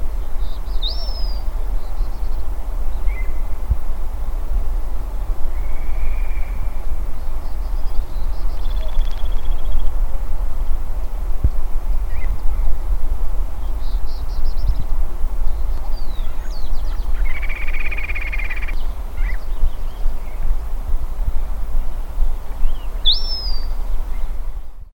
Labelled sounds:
Taczanowski's Tinamou (Nothoprocta taczanowskii)
- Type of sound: song